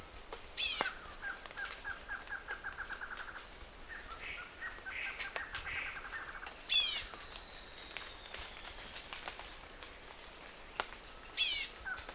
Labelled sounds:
Bay-headed Tanager (Tangara gyrola)
- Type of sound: call
- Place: Canaã dos Carajás, State of Pará, Brazil
- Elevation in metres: 600
- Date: 2022-03-25 06:30